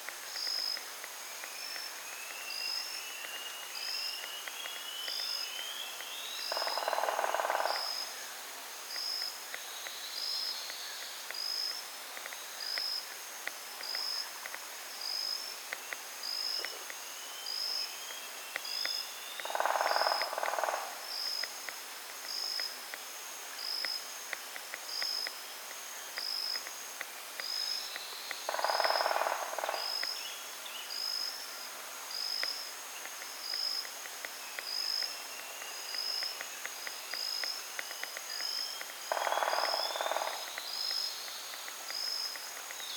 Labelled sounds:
Chestnut Woodpecker (Celeus elegans)
- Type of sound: drumming
- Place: San Joaquin (near Puerto Ustarez), Mamore, Departamento del Beni, Bolivia
- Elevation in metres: 140
- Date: 2022-01-29 07:58